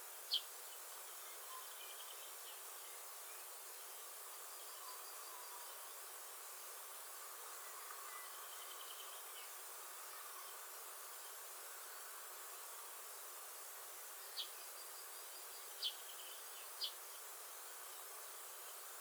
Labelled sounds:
Eurasian Tree Sparrow (Passer montanus)